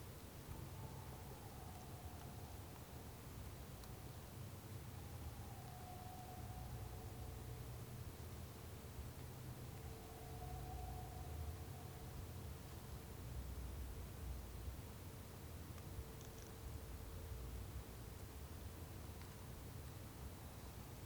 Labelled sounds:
Tawny Owl (Strix aluco)